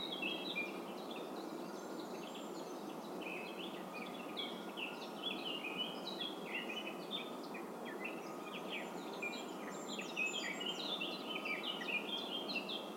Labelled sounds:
Eurasian Blackcap (Sylvia atricapilla)
- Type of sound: song